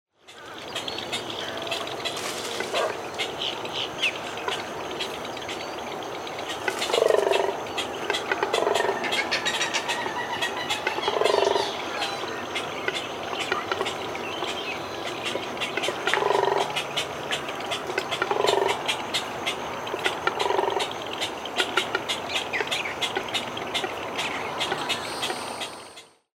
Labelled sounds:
Double-crested Cormorant (Nannopterum auritum)
- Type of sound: call
- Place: Wakodahatchee Wetlands, Palm Beach County, Florida, United States
- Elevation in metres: 10
- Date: 2014-07-11 08:31
- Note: calls from nesting colony I think the loud background calls is a Boat-tailed Grackle, not sure, perhaps on a nest